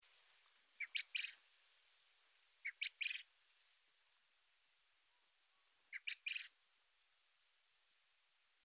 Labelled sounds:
Japanese Quail (Coturnix japonica)
- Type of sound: song
- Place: Shanghai, China
- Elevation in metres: 0
- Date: 2018-04-19 15:30